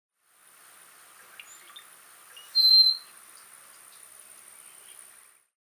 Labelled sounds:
Bronzed Cowbird (Molothrus aeneus)
- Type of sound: call
- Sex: male
- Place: Laguna Atascosa NWR, Cameron Co., Texas, United States
- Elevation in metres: 0
- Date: 2015-05-14 17:39
- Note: lone male with no female present nearby around bird feeders